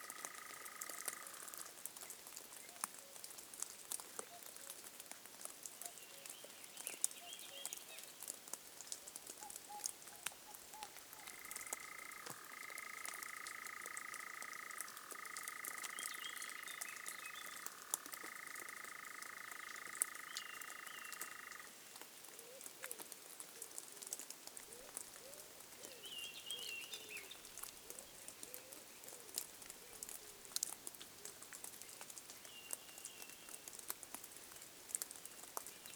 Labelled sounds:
European Nightjar (Caprimulgus europaeus)
- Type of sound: song